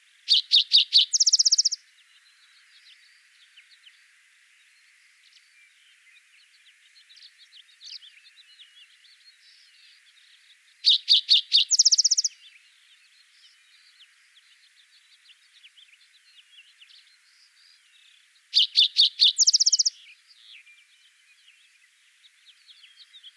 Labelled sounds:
Spotted Towhee (Pipilo maculatus)
- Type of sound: song